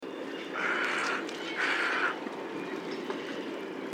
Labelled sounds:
Western Reef Heron (Egretta gularis)
- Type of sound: flight call
- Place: Barr al Hikman: Shannah area, Oman
- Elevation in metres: 0
- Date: 2010-02-07 14:30
- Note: All I have